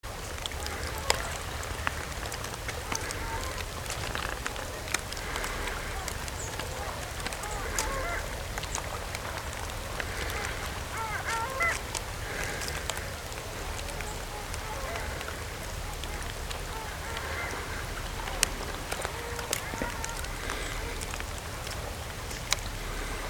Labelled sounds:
Long-tailed Duck (Clangula hyemalis)
- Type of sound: flight call
- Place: Khasansky District, Primorsky Krai, Russian Federation
- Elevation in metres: 60
- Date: 2016-04-11 08:00